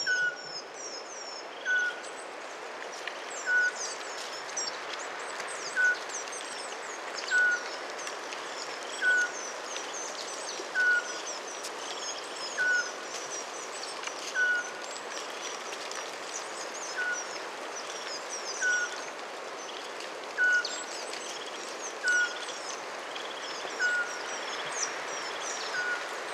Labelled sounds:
Eurasian Pygmy Owl (Glaucidium passerinum)
- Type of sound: song
- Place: Les Piards, Jura, Bourgogne-Franche-Comté, France
- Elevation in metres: 950
- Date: 2021-03-21 19:00